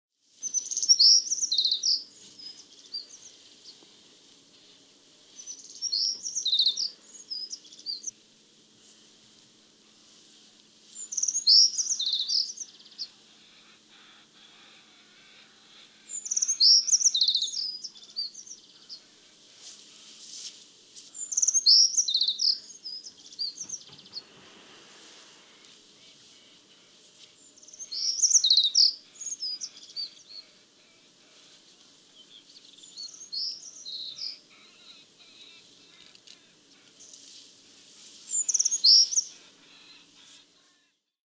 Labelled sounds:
Brown Accentor (Prunella fulvescens)
- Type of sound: song
- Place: Forested valley around Dulan, Qinghai, China
- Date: 2019-07-08 08:30